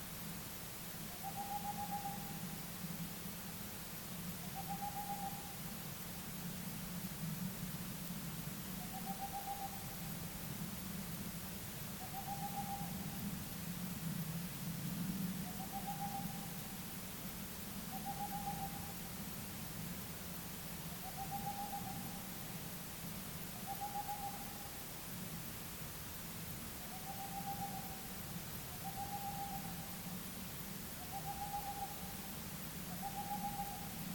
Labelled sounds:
Boreal Owl (Aegolius funereus)
- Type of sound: song